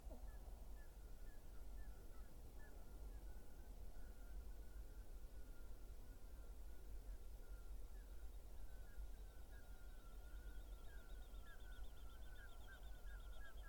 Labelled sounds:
Common Scoter (Melanitta nigra)
- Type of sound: call, flight call, nocturnal flight call
- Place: Flamborough, East Riding of Yorkshire, England, United Kingdom
- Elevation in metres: 50
- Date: 2022-03-28 23:30